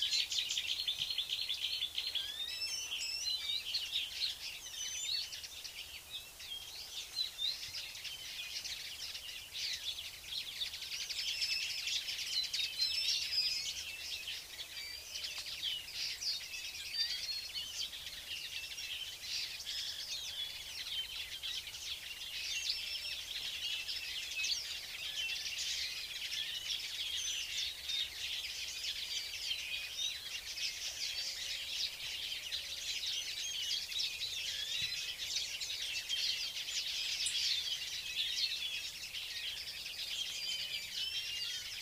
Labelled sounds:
Common Linnet (Linaria cannabina)